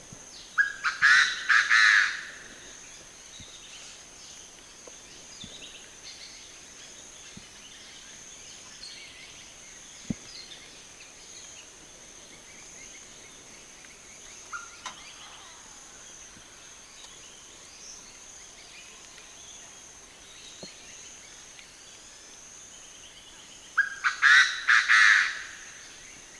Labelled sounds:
Chinese Francolin (Francolinus pintadeanus)
- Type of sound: call
- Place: TKui Buri National Park Elephant Watching, Kui Buri National Park, Thailand
- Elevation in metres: 160
- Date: 2020-07-03 15:30
- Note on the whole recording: Recorded with my ZOOM H5 Handy recorder, high pass filter with Audacity 3rd and last Chinese Francolin before the gate to exit